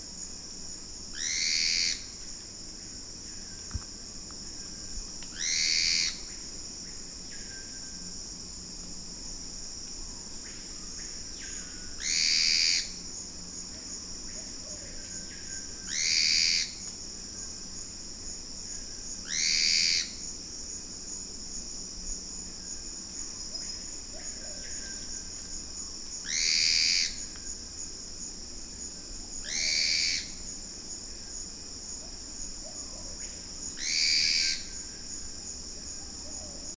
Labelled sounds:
Double-banded Pygmy Tyrant (Lophotriccus vitiosus)
- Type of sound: song